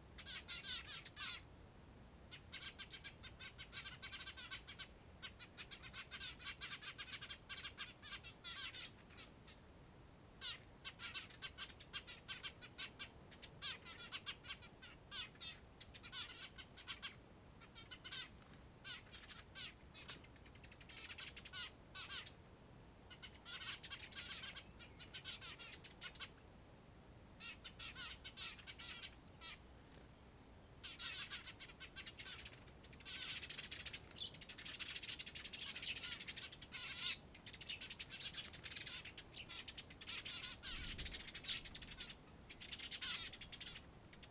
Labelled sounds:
Eurasian Tree Sparrow (Passer montanus)